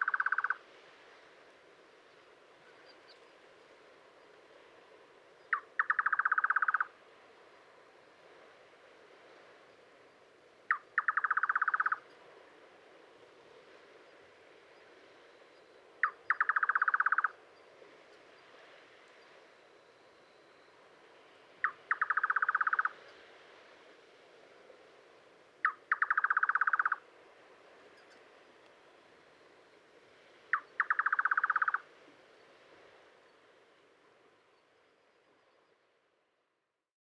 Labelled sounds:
Madagascar Nightjar (Caprimulgus madagascariensis)
- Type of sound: song